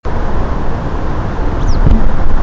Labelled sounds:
Western Yellow Wagtail (Motacilla flava)
- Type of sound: call, flight call
- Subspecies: flava
- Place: Coucy, Ardennes, Grand Est, France
- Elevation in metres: 100
- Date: 2018-09-26 12:30